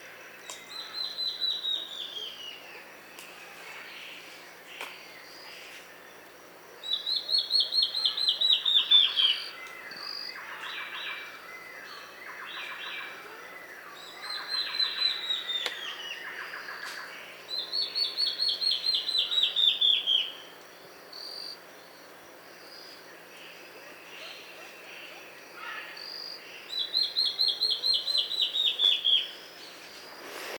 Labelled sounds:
Black-faced Antbird (Myrmoborus myotherinus)
- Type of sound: song